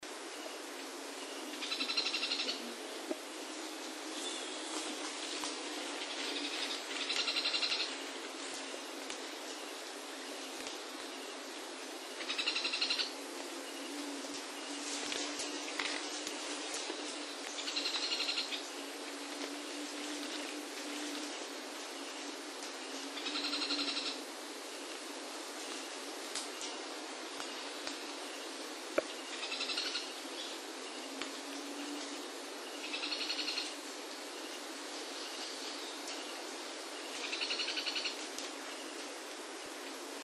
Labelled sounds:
Black-capped Antwren (Herpsilochmus atricapillus)
- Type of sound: alarm call
- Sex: male
- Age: adult
- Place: RPPN Santa Fé, Tanque d'Arca, State of Alagoas, Brazil
- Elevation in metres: 360
- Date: 2009-07-23 08:30